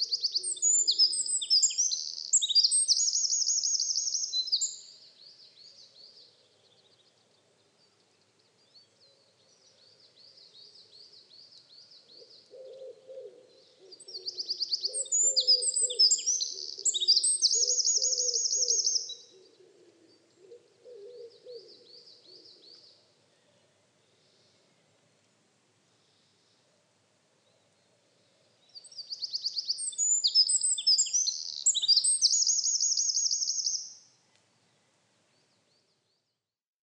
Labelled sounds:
Eurasian Wren (Troglodytes troglodytes)
- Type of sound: song